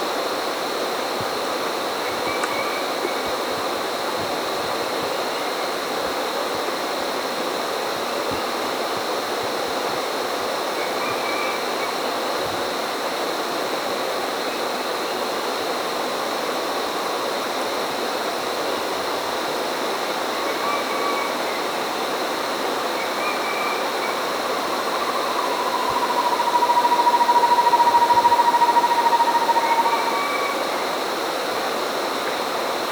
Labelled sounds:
Asian Barred Owlet (Glaucidium cuculoides)
- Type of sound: song